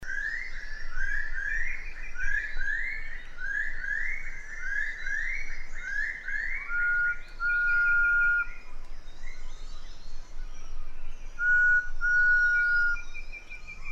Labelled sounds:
Rufous-throated Partridge (Arborophila rufogularis)
- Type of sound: song
- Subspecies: rufogularis
- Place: Eaglenest Wildlife Sanctuary, Arunachal Pradesh, India
- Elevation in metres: 1300
- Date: 2011-04-19 06:30